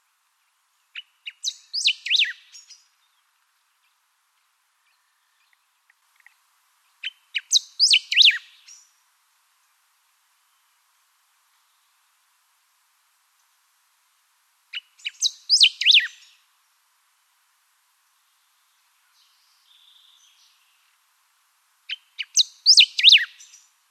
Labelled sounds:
Golden-billed Saltator (Saltator aurantiirostris)
- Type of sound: song
- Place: Along road down to the Río Khatu; near Inquisivi, La Paz, Bolivia
- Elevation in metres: 2300
- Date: 2015-05-11 08:00